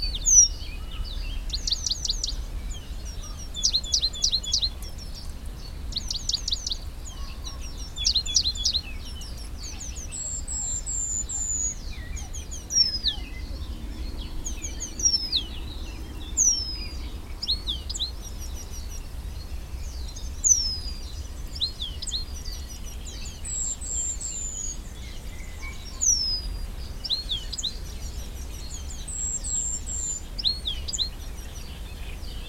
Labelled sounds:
Eurasian Penduline Tit (Remiz pendulinus)